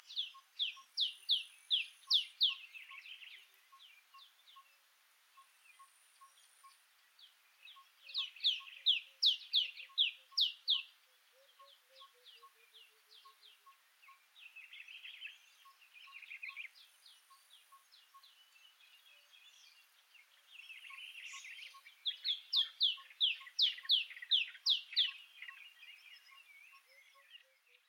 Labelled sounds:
Splendid Sunbird (Cinnyris coccinigastrus)
- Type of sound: song
- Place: Plateau NE of Coyah, Guinea
- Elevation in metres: 260
- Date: 2016-09-03 13:00
- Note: Male singing from top of a bush. Same as XC333248